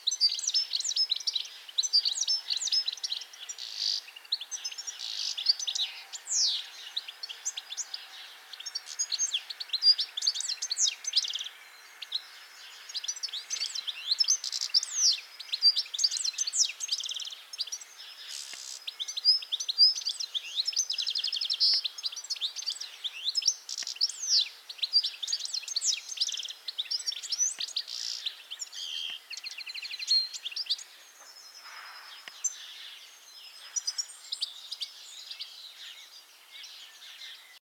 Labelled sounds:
European Goldfinch (Carduelis carduelis)
- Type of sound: song